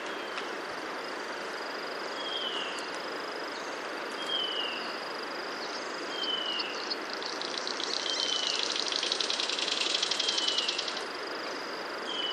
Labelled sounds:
King of Saxony Bird-of-paradise (Pteridophora alberti)
- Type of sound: display
- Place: Yabohema, Baliem Valley, Snow Mountains, Papua, Indonesia
- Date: 2009-07-18